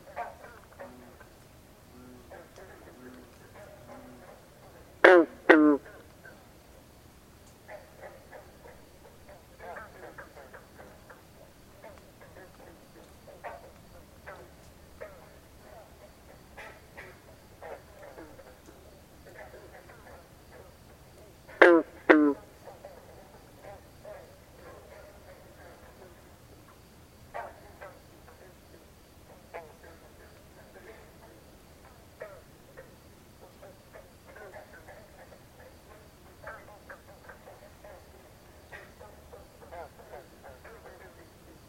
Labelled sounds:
Bronze Frog (Aquarana clamitans)
- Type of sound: advertisement call